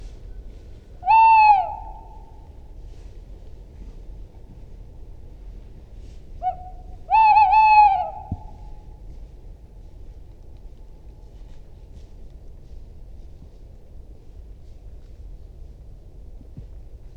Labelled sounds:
Tawny Owl (Strix aluco)
- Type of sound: song
- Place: Grystaviken, Enköping, Uppsala län, Sweden
- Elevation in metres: 0
- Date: 2023-04-27 23:38